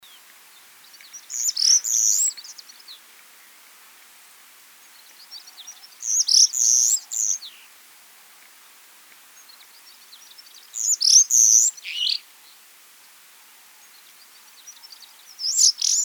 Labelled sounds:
Fiscal Flycatcher (Melaenornis silens)
- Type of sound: song
- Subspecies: silens
- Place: Kwaa ttu camp, Swartland Local Municipality, West Coast DC, Western Cape, South Africa
- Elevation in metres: 80
- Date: 2019-10-20 12:15